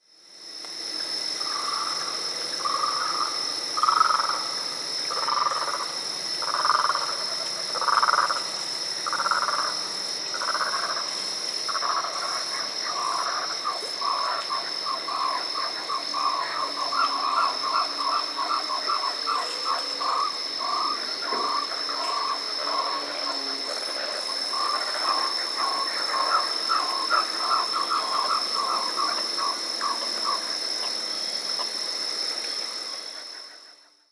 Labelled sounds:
Great Egret (Ardea alba)
- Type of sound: call
- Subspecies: modesta
- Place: Kakadu National Park (near Kakadu), Northern Territory, Australia
- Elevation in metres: 10
- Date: 2012-10-25 05:30